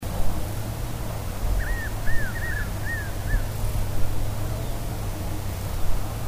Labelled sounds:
Chaco Puffbird (Nystalus striatipectus)
- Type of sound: Song
- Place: Aeropuerto de la ciudad de La Rioja, prov. La Rioja, Argentina
- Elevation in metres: 200
- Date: 2012-04-25